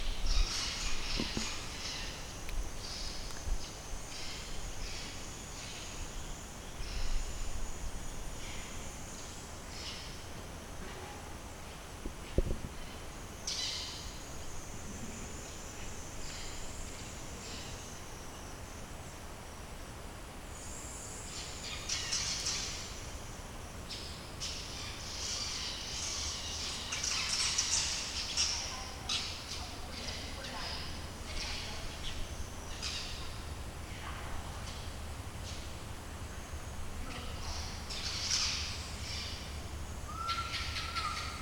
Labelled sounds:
Glossy Swiftlet (Collocalia esculenta)
- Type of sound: call
- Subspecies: tametamele
- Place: Tunuru, Autonomous Region of Bougainville, Papua New Guinea
- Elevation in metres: 10
- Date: 2014-06-09 17:00
- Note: The Catholic church at Tunuru held nesting Pacific Swallows and Glossy Swiftlets. Glossy is calling in this cut as it comes into its nests